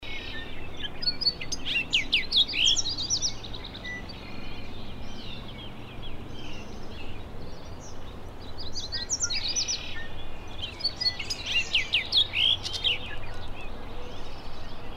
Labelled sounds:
Orchard Oriole (Icterus spurius)
- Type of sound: song
- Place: White Rocks/Dry Creek Trail Area, Boulder County, Colorado, United States
- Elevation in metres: 1500
- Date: 2015-05-31 05:45
- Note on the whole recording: Natural song from a bird perched in Russian Olives along a lake, by the main trail